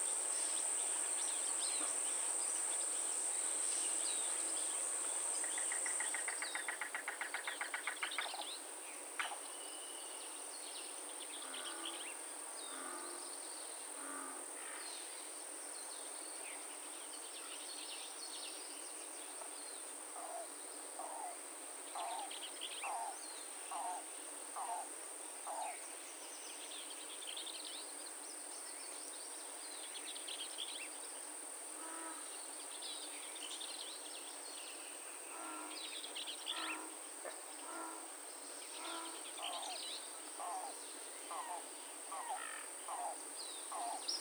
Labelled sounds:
Yellow-billed Cuckoo (Coccyzus americanus)
- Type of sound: call